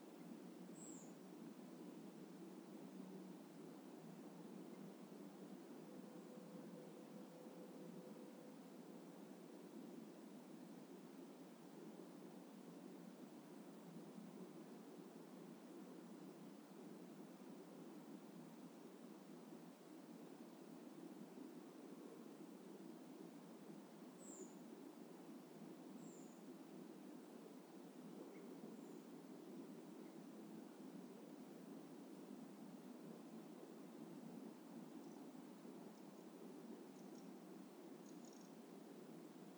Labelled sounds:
Redwing (Turdus iliacus)
- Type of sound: call, flight call
- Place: Bobingen / Schwettinger -in Bayern, Germany
- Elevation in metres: 516
- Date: 2018-11-20